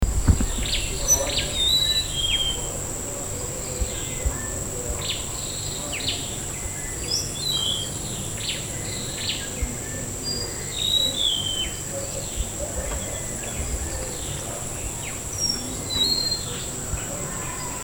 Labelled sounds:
Malaysian Blue Flycatcher (Cyornis turcosus)
- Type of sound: song
- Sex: male
- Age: adult
- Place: Kinabatangan District (near Kinabatangan), Bahagian Sandakan, Sabah, Malaysia
- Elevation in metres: 20
- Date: 2022-05-31 06:30